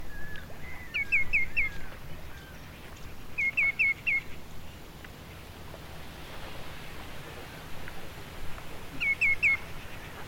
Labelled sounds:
Common Greenshank (Tringa nebularia)
- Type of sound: call
- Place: Baix Ebre (near L'Ampolla), Tarragona, Catalunya, Spain
- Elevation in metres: 0
- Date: 2022-10-15 19:00